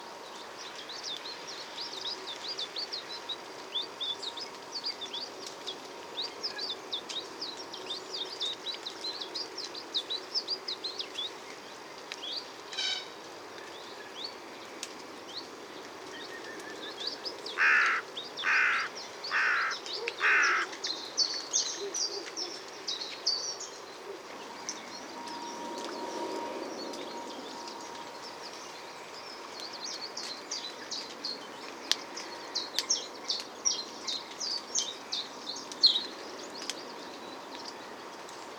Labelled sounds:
Common Chiffchaff (Phylloscopus collybita)
- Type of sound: song
- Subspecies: tristis
- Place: Herblay, Val-d'Oise, Île-de-France, France
- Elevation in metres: 20
- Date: 2020-11-29 08:00